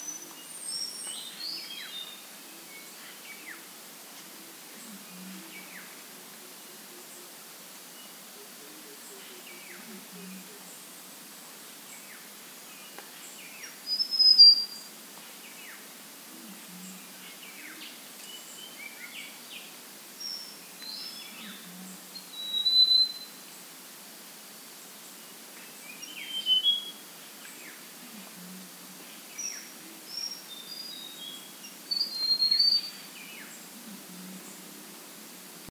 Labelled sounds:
Mountain Tailorbird (Phyllergates cucullatus)
- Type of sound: song